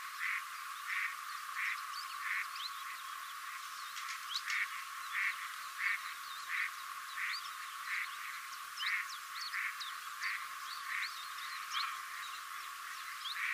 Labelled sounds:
Common Chiffchaff (Phylloscopus collybita)
- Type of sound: call